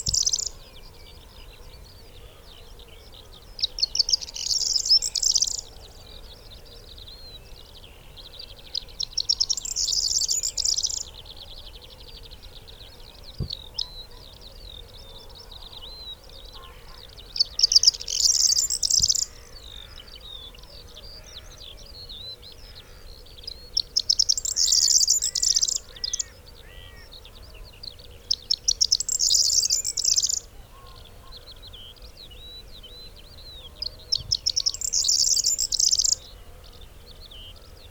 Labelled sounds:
Corn Bunting (Emberiza calandra)
- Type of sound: song